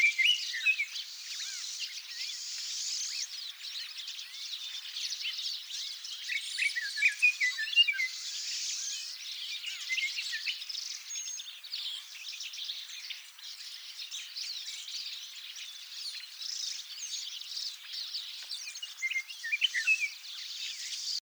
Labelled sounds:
Scott's Oriole (Icterus parisorum)
- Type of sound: song